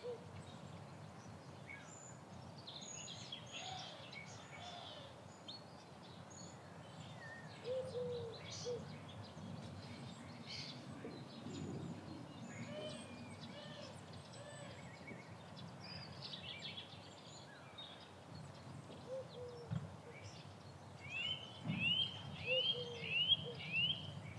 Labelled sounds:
Common Starling (Sturnus vulgaris)